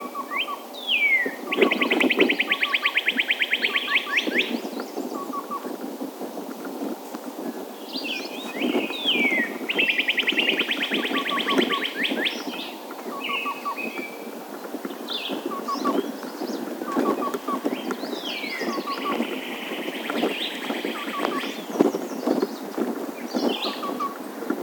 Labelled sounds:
Black-billed Cuckoo (Coccyzus erythropthalmus)
- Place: Hyland-Bush-Anderson Lakes Park Reserve (near Bloomington), Hennepin County, Minnesota, United States
- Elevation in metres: 260
- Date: 2023-05-26 06:00